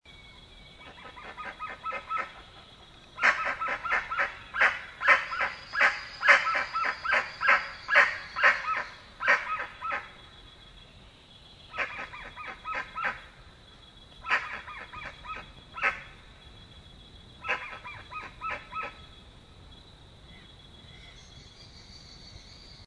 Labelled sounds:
Yungas Guan (Penelope bridgesi)
- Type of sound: alarm call, call
- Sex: female, male
- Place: Río Arazayal, Orán, Salta -22.40, -64.25, Argentina
- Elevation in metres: 600
- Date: 1998-07-20 07:00
- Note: Calls of a group of 3-4 birds, one seen later. Rather shy while crossing the river